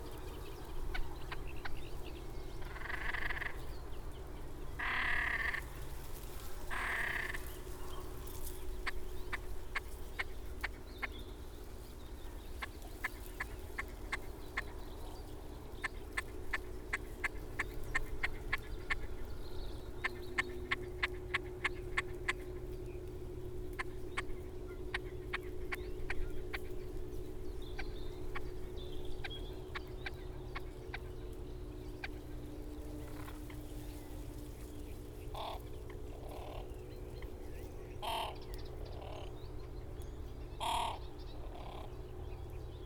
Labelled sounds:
Great Crested Grebe (Podiceps cristatus)
- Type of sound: call
- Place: Great Britain, Somerset, England, United Kingdom
- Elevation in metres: 0
- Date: 2019-04-26 13:48